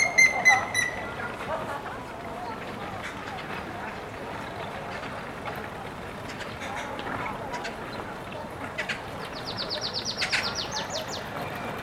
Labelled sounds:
Grey-headed Woodpecker (Picus canus)